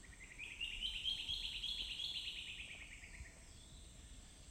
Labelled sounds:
Malaysian Hawk-Cuckoo (Hierococcyx fugax)
- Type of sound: song
- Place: Panti Bird Sanctuary, Johor, Malaysia
- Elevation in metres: 10
- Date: 2023-03-12 07:30